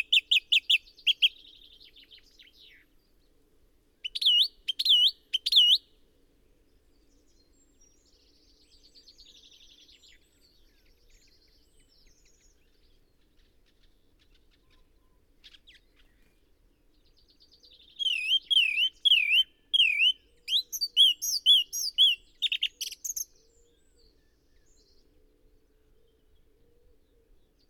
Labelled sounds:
Song Thrush (Turdus philomelos)
- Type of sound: song